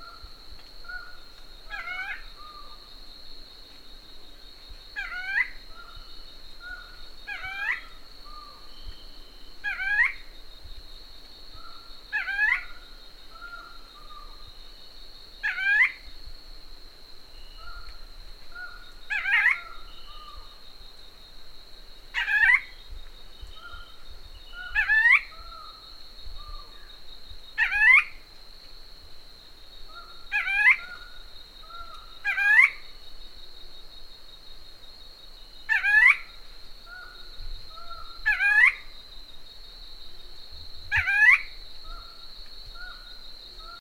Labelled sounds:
Ruddy Foliage-gleaner (Clibanornis rubiginosus)
- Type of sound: song